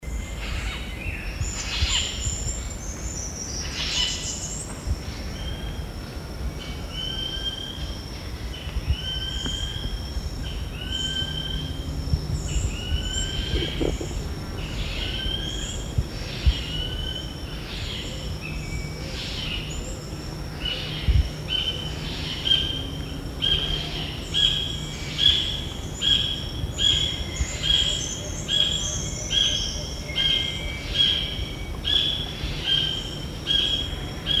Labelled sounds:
Pacific Kingfisher (Todiramphus sacer)
- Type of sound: song
- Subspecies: solomonis
- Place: Tawaitara 3 km E Kirakira, Makira, Solomon Islands
- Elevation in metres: 20
- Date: 2006-11-24 06:45
- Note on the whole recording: Not seen. Tape ref. B 192-204